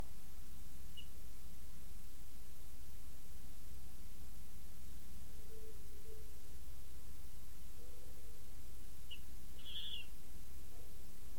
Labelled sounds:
Water Rail (Rallus aquaticus)
- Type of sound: flight call, nocturnal flight call
- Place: Great Britain (near Hunmanby), North Yorkshire, England, United Kingdom
- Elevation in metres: 60
- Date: 2020-04-27 23:45